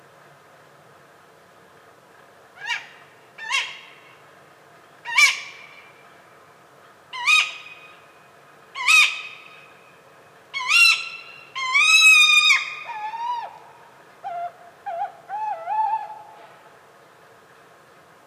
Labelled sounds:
Tawny Owl (Strix aluco)
- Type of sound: call, song
- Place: Montpellier, Hérault, Occitanie, France
- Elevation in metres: 40
- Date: 2022-03-02 03:17